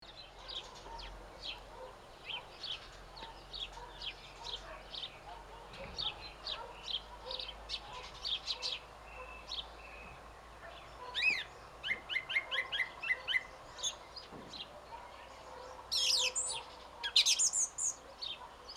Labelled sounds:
Song Thrush (Turdus philomelos)
- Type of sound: song
- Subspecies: philomelos
- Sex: male
- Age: adult
- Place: Toky, Pidvolochys'kyi district, Ternopil's'ka oblast, Ukraine
- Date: 2021-04-12 19:38